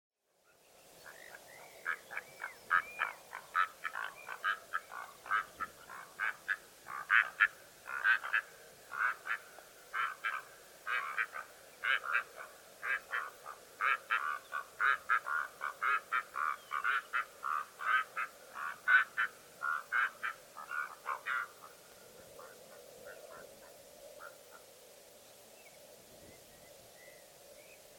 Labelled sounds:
Karoo Korhaan (Eupodotis vigorsii)
- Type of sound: duet, song
- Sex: female, male
- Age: adult
- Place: VP4, Aberdeen Plain, Sarah Baartman District Municipality, Eastern Cape, South Africa
- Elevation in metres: 850
- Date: 2022-06-30 07:30
- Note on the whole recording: A number of pairs of birds duetting in semi-arid Karoo veld, close to a low, rocky ridge. Minimal high pass filtering applied; normalized to -6dB